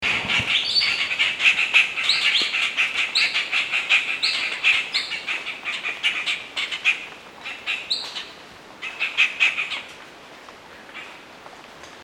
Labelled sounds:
Golden-tufted Mountain Grackle (Macroagelaius imthurni)
- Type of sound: call
- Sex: female, male
- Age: adult
- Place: Uiramutã, State of Roraima, Brazil
- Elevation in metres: 1600
- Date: 2019-12-13 07:00